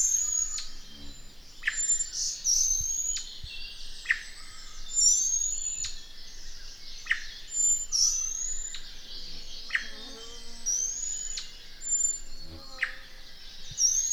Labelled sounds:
Lady Amherst's Pheasant (Chrysolophus amherstiae)
- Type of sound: call